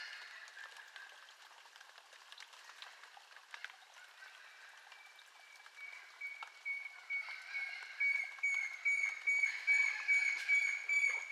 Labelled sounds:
Eared Quetzal (Euptilotis neoxenus)
- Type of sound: song